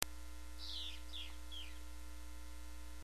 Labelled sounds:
Plain-crested Elaenia (Elaenia cristata)
- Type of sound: alarm call
- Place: Praia do Gamela, Sirinhaem, Pernambuco, Brazil
- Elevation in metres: 0
- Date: 2010-02-14 9:20
- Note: Restinga